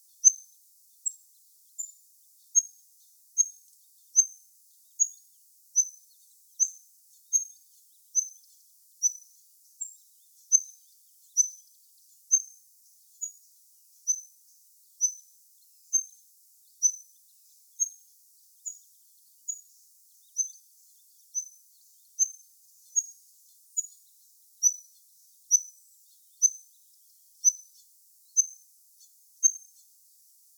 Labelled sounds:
Blue-throated Mountaingem (Lampornis clemenciae)
- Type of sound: song